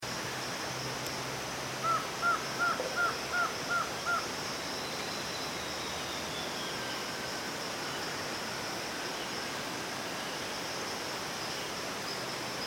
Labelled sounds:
White-shouldered Antshrike (Thamnophilus aethiops)
- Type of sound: song
- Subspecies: atriceps
- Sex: male
- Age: adult
- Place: Parauapebas, Para, Brazil
- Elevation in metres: 440
- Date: 2020-02-19 07:00